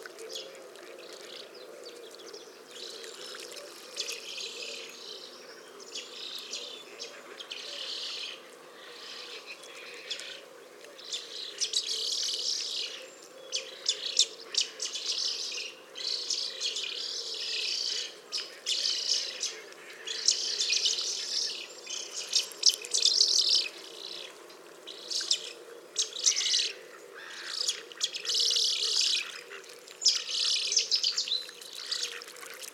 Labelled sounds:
Eurasian Spoonbill (Platalea leucorodia)
- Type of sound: call